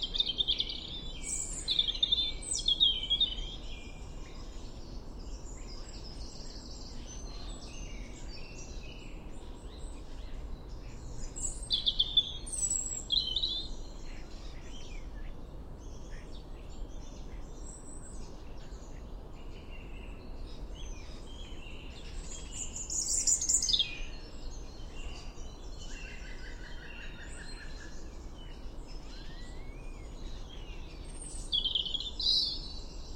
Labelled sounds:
European Robin (Erithacus rubecula)
- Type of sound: song